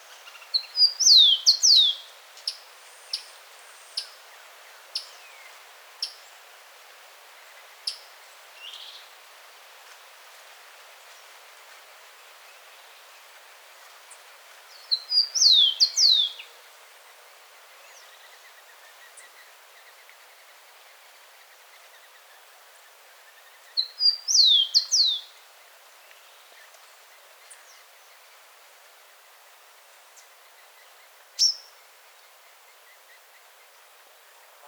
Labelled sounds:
Rufous-collared Sparrow (Zonotrichia capensis)
- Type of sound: song
- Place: Wild Sumaco, Napo, Ecuador
- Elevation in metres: 1200
- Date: 2017-10-18 09:30